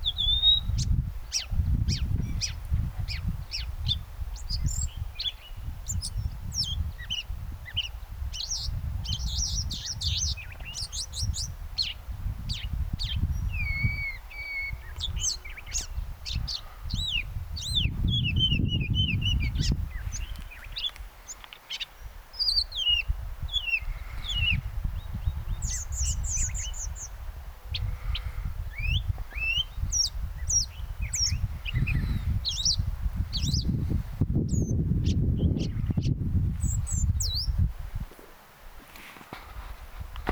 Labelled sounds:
Kalahari Scrub Robin (Cercotrichas paena)